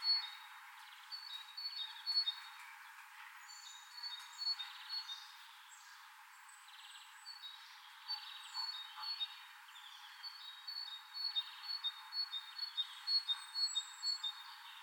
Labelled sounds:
Great Tit (Parus major)
- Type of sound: call